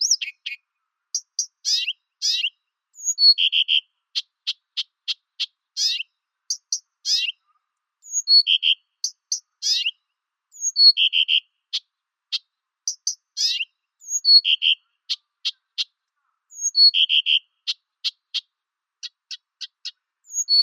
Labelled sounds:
Blyth's Reed Warbler (Acrocephalus dumetorum)
- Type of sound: song